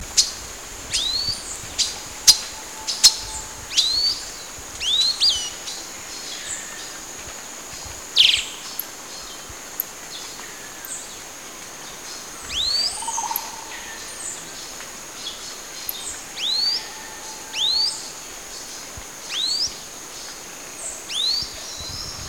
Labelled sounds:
Long-tailed Tyrant (Colonia colonus)
- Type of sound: call
- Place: Rio Grande area, Bolivar, Venezuela
- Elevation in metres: 100
- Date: 1994-02-14
- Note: ID certainty 100%. (Archiv. tape 7 side B track 22 seq. A)